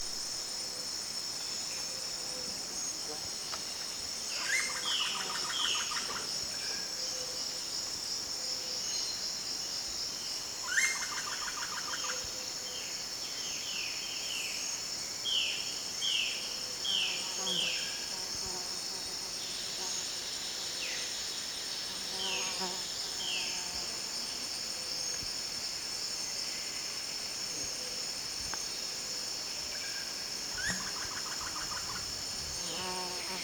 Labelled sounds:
Rufous-headed Woodpecker (Celeus spectabilis)
- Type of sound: song
- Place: Shiripuno Lodge & Shiripuno Research Center, Ecuador
- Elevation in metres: 280
- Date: 2015-09-29 07:30